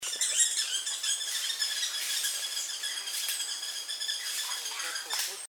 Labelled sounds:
Red-stained Woodpecker (Veniliornis affinis)
- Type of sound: call
- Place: Estação Ecológica de Murici, Alagoas, Brazil
- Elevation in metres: 110
- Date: 2013-01-12 13:00
- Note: Response to playback from a pair moving between 5-10m up with a mixed-species flock in 15m-tall semihumid forest